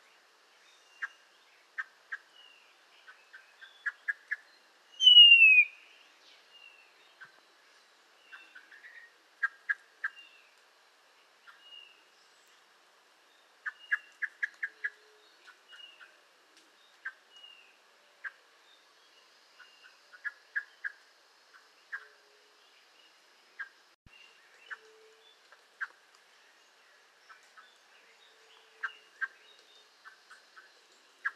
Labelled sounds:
Rufous-backed Thrush (Turdus rufopalliatus)